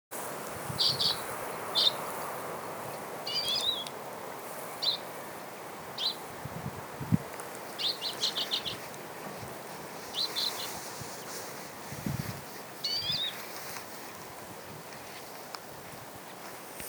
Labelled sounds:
Arctic Redpoll (Acanthis hornemanni)
- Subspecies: hornemanni
- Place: Norwick on Unst, United Kingdom
- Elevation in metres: 40
- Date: 2020-10-22 09:30